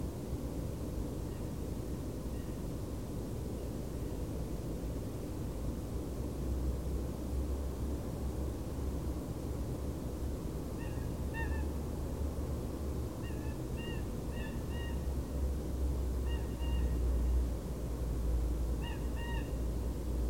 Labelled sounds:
Eurasian Coot (Fulica atra)
- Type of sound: flight call
- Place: Amersfoort, Graaf Janlaan, Utrecht, Netherlands
- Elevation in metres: 10
- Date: 2019-04-13 03:33